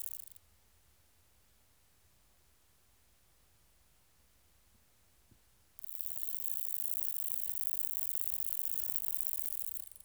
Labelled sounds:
Long-winged Conehead (Conocephalus fuscus)
- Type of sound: calling song